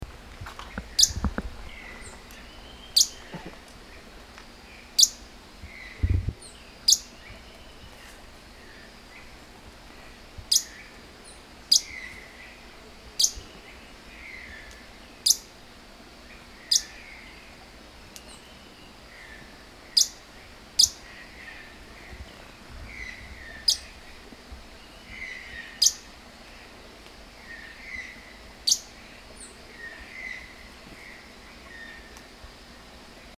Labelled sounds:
Yellow-lored Tody-Flycatcher (Todirostrum poliocephalum)
- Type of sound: call
- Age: adult
- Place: Miracatu, São Paulo, Brazil
- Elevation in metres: 480
- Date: 2022-07-09 08:00